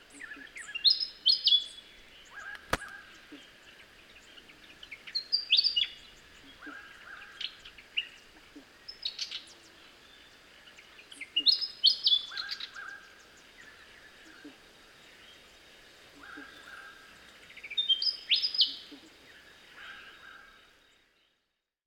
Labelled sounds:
Willie Wagtail (Rhipidura leucophrys)
- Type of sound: song